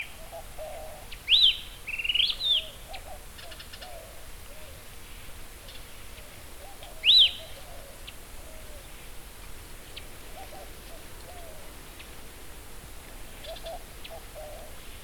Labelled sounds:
Pileated Flycatcher (Xenotriccus mexicanus)
- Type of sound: song
- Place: Teotitlan, Oaxaca 1500 -, Mexico
- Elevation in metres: 1600
- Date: 2001-03-21 09:30